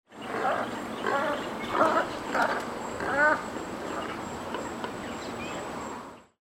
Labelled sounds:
Double-crested Cormorant (Nannopterum auritum)
- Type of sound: call, flight call
- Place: Wakodahatchee Wetlands, Palm Beach County, Florida, United States
- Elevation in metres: 10
- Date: 2014-07-11 18:42
- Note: flight to nesting colony